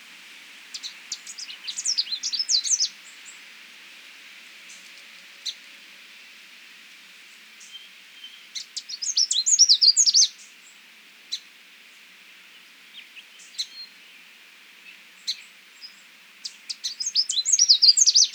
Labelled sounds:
Canada Warbler (Cardellina canadensis)